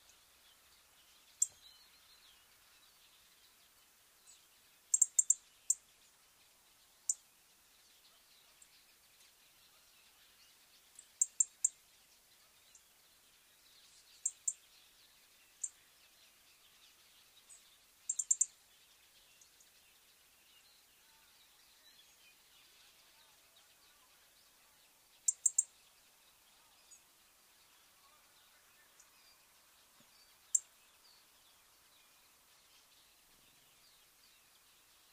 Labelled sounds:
European Robin (Erithacus rubecula)
- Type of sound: call